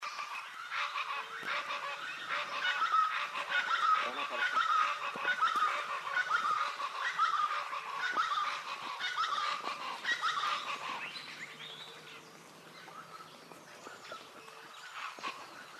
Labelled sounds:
Plain Chachalaca (Ortalis vetula)
- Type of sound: call
- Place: Montibelli, Nicaragua
- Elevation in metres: 600
- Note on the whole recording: Chorus from 2 groups, typical laughing